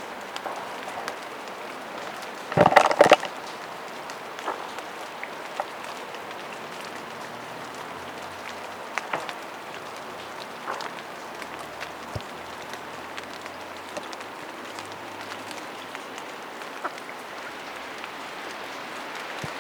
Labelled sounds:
Greater Scaup (Aythya marila)